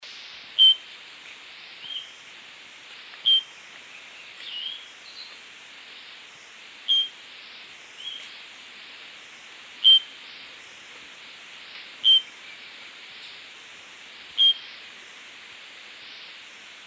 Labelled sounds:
Fiery-capped Manakin (Machaeropterus pyrocephalus)
- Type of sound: song
- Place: Rio Jamacá, Chapada dos Guimarães, Mato Grosso, Brazil
- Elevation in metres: 770
- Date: 1998-09-07 12:30
- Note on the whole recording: DCB 227-12B, wing sound and call in display at 1:13 and wing sound in flight at 1:21 until the end